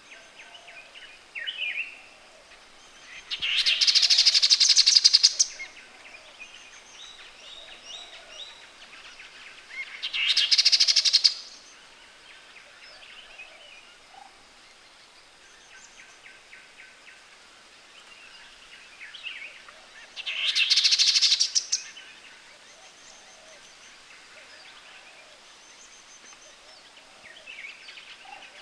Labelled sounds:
Chestnut-capped Babbler (Timalia pileata)
- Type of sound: call